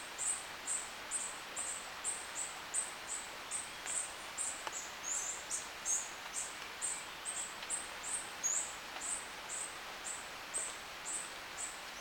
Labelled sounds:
Tawny-bellied Hermit (Phaethornis syrmatophorus)